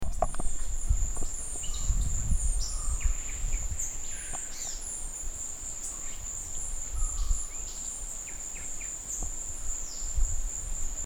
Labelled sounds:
Violaceous Euphonia (Euphonia violacea)
- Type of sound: song
- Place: Belmonte, Bahia, Brazil
- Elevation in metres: 20
- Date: 2012-08-30 07:00
- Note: FNJV 29504 - Casa da Floresta